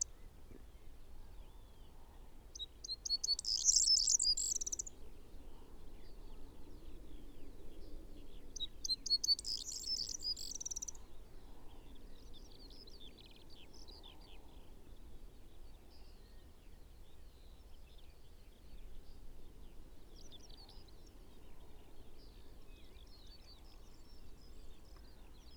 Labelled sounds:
Corn Bunting (Emberiza calandra)
- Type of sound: song
- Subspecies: calandra
- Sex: male
- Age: adult
- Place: Ryedale District (near West Lutton), North Yorkshire, England, United Kingdom
- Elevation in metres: 90
- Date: 2022-05-12 06:31